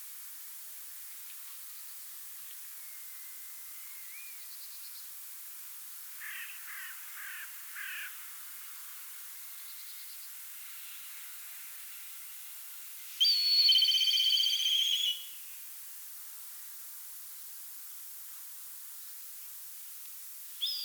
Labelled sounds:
Black Kite (Milvus migrans)